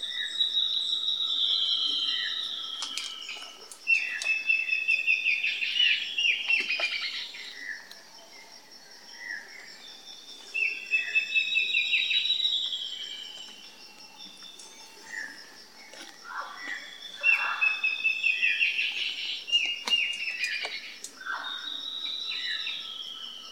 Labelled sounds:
Manicore Warbling Antbird (Hypocnemis rondoni)
- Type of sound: song